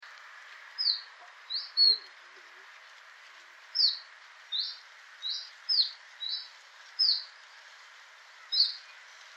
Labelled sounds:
Iberian Chiffchaff (Phylloscopus ibericus)
- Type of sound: call
- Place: Frontignan, Hérault, Occitanie, France
- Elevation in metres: 0
- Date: 2018-04-02 08:00
- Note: ibericus, tristis and collybita in the same bush !